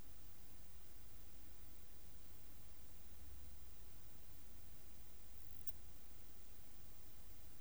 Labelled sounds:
Noble Bright Bush-cricket (Poecilimon nobilis)
- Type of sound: calling song
- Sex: male
- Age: adult
- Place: Messinia, environs of Koroni, Greece
- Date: 1983-04-29
- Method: studio recording
- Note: Filename: pono8303_125.wav; light: position-detection lamp; tape no.: R83-1